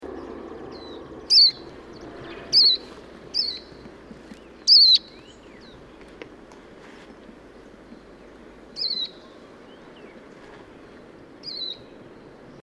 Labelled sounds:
Abyssinian White-eye (Zosterops abyssinicus)
- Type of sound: call
- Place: Al Soudah Waterfall, Saudi Arabia
- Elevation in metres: 2600
- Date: 2022-08-17 09:00